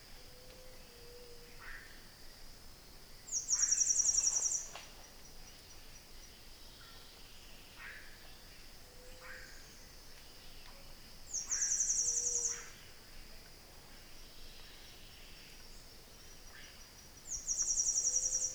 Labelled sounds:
Temminck's Seedeater (Sporophila falcirostris)
- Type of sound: song